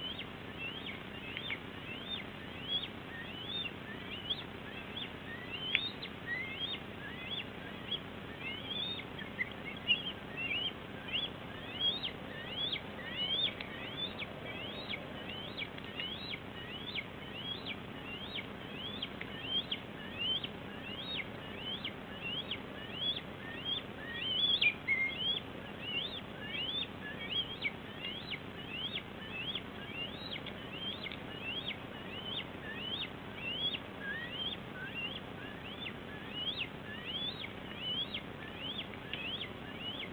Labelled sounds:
Crested Honey Buzzard (Pernis ptilorhynchus)
- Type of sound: begging call